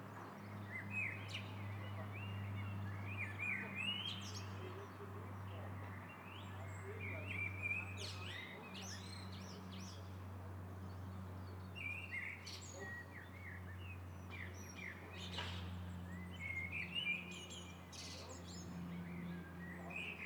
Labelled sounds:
Common Blackbird (Turdus merula)
- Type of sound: song